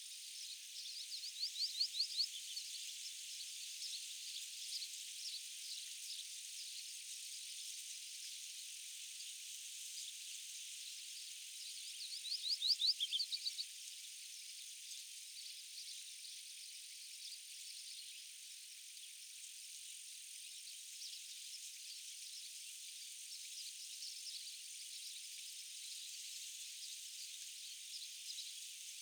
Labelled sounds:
Cinnamon-rumped Seedeater (Sporophila torqueola)
- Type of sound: song
- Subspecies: atriceps
- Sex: male
- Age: adult
- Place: Privanzas Los Mochis Ahome, Sinaloa, Mexico
- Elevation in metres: 10
- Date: 2020-06-07 08:00